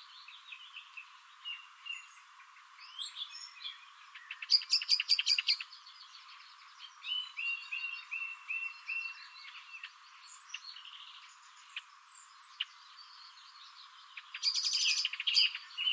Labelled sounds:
Icterine Warbler (Hippolais icterina)
- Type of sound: song